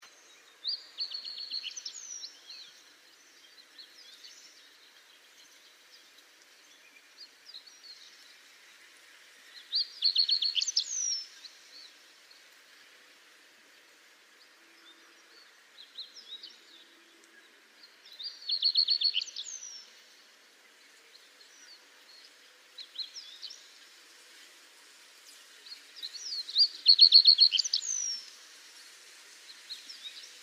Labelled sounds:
Common Reed Bunting (Emberiza schoeniclus)
- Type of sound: song
- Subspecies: witherbyi
- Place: Embassament d'Utxesa-Secà-canyissar, Spain
- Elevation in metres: 150
- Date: 2011-03-20 09:40